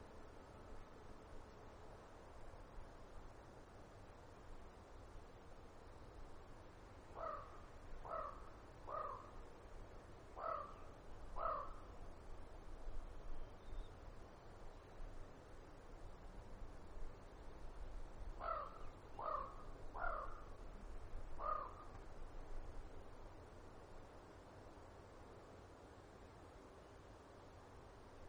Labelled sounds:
Northern Raven (Corvus corax)
- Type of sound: call